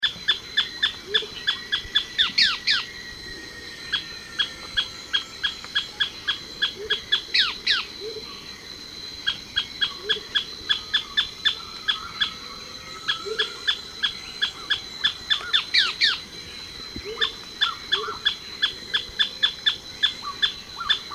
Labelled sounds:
Grey-capped Flycatcher (Myiozetetes granadensis)
- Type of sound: dawn song
- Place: Reserva Extrativista Alto Juruá. Foz do Breu, Brazil
- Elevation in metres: 240
- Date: 1999-09-15 05:30
- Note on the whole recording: In thicket beside river